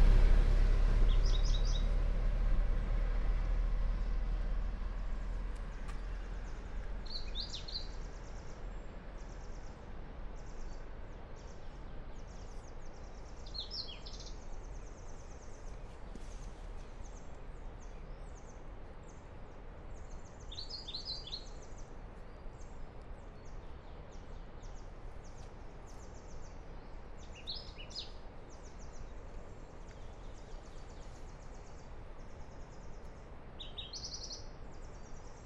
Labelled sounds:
Grey-crowned Warbler (Phylloscopus tephrocephalus)
- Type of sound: song